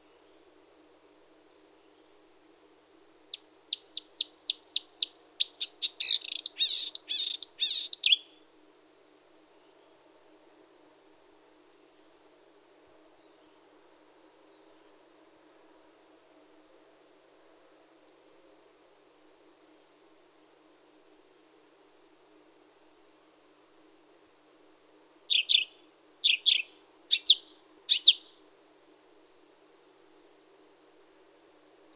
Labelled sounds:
Marsh Warbler (Acrocephalus palustris)
- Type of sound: song